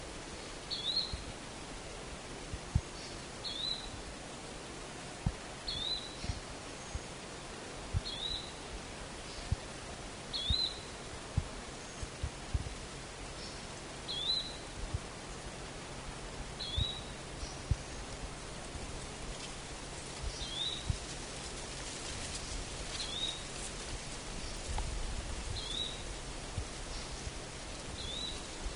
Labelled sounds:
Yellow-bellied Flycatcher (Empidonax flaviventris)
- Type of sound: call, song
- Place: Reserva El Jaguar, Jinotega, Nicaragua
- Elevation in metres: 1300
- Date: 2014-02-17 13:00